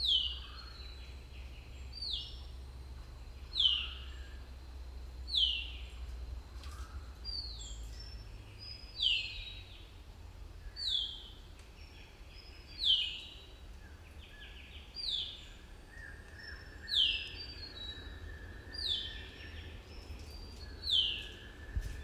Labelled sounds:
Everett's Thrush (Zoothera everetti)
- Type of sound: song